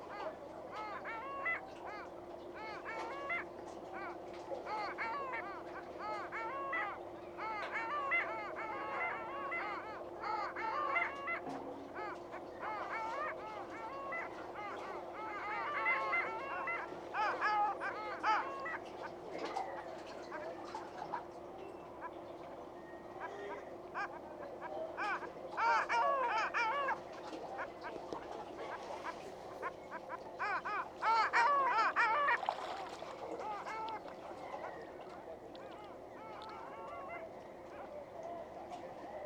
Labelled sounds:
Long-tailed Duck (Clangula hyemalis)
- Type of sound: song